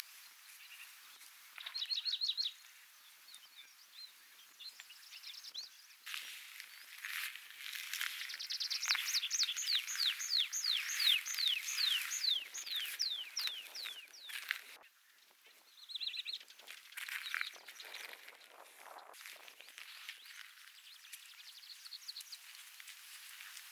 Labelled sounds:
White-winged Grosbeak (Mycerobas carnipes)
- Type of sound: song
- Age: adult
- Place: Almaty, Karasay District, Almaty Province, Kazakhstan
- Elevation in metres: 2600
- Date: 2023-05-21 09:00
- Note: Single individual calling from tree above the lake